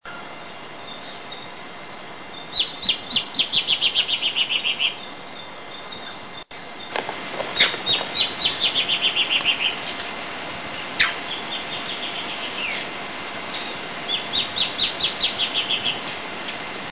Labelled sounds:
Black-chinned Antbird (Hypocnemoides melanopogon)
- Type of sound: song
- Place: Reserva de Desenvolvimento Sustentável Amanã, Amazonas, Brazil
- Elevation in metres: 50
- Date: 2004-02-24 07:00
- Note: undergrowth, in a bamboo forest, with a mixed-flock. More than one individual. Second part of recording is after playback